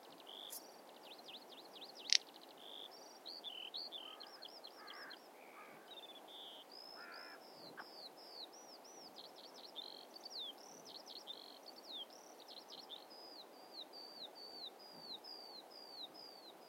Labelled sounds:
Little Bustard (Tetrax tetrax)
- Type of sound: song
- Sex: male
- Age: adult
- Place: Aulnay, Vienne, Nouvelle-Aquitaine, France
- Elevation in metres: 80
- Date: 2020-05-24 20:00
- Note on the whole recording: Agricultural plain